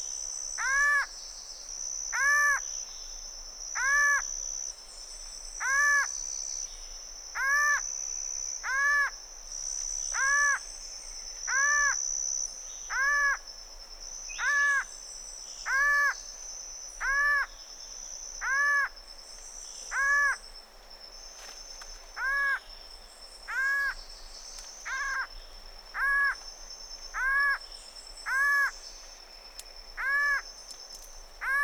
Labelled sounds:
Variable Antshrike (Thamnophilus caerulescens)
- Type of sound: call